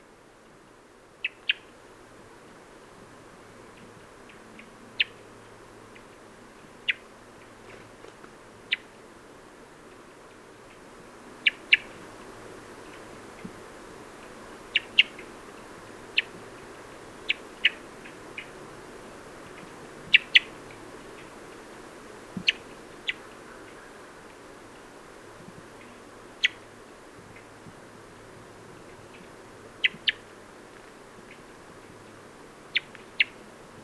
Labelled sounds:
Hermit Thrush (Catharus guttatus)
- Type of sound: call
- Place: Ramsey Canyon Preserve, Cochise County, Arizona, United States
- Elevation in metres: 1700
- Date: 2020-01-23 11:00
- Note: A couple of Hermit Thrush calling